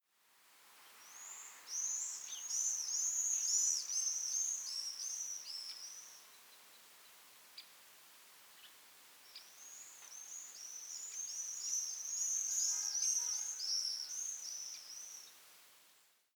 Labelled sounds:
Common Swift (Apus apus)
- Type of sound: flight call
- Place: Gmina Ustrzyki Dolne (near Brzegi Dolne), bieszczadzki, Województwo podkarpackie, Poland
- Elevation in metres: 440
- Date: 2020-07-25 07:40
- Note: Small mountain village, high pass filter 3000 Hz 6 dB, ZOOM H1n